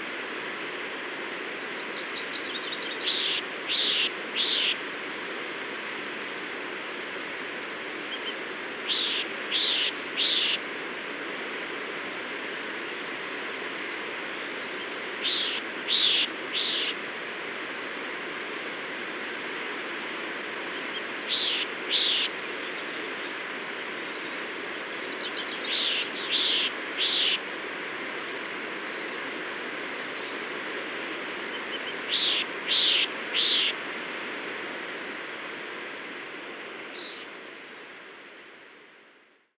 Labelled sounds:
Corsican Nuthatch (Sitta whiteheadi)
- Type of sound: alarm call